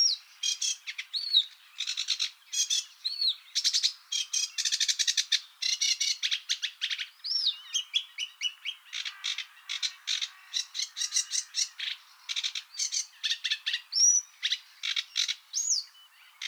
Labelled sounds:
Sedge Warbler (Acrocephalus schoenobaenus)
- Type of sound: song